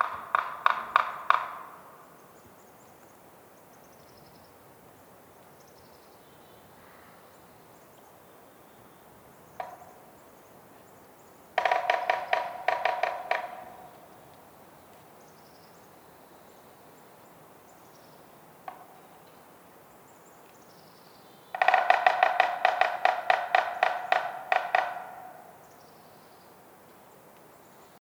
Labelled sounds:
Yellow-bellied Sapsucker (Sphyrapicus varius)
- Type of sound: drumming